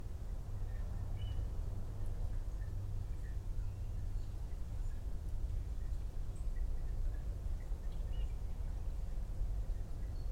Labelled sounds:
Eurasian Oystercatcher (Haematopus ostralegus)
- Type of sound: flight call, nocturnal flight call
- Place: Moeskroen, Henegouwen, Waals Gewest, Belgium
- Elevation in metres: 30
- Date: 2021-02-22 01:20